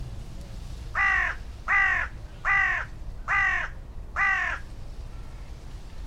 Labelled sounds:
Carrion Crow (Corvus corone)
- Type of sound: call
- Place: bernissart, Belgium
- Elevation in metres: 20
- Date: 2020-08-24 06:00
- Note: Sound trap ZOOM H5 + EM172, not edited recording